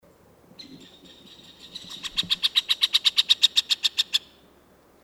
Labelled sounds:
Middle Spotted Woodpecker (Dendrocoptes medius)
- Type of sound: call
- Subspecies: medius
- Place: Middle Vistula River near Warsaw, Poland
- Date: 2009-11-28 12:00